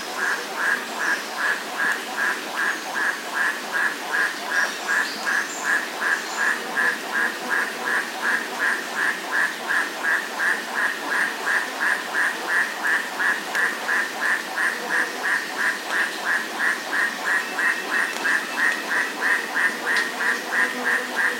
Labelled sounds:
Forbes's Forest Rail (Rallicula forbesi)
- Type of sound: song